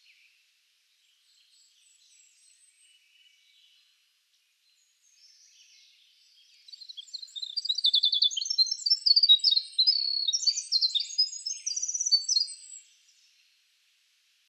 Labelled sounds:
Winter Wren (Troglodytes hiemalis)
- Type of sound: song